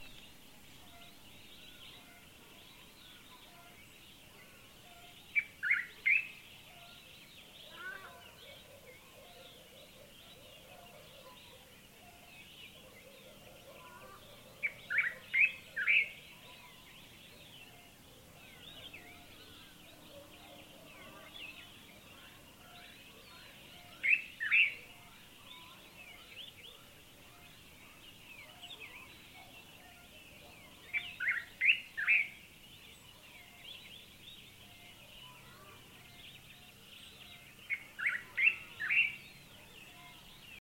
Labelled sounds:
Dark-capped Bulbul (Pycnonotus tricolor)
- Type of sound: call
- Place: Grahamstown (near Alicedale), Western District, Eastern Cape, South Africa
- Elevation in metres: 340
- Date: 2014-02-09 05:00
- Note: Bird singing in the dawn chorus in a suburban garden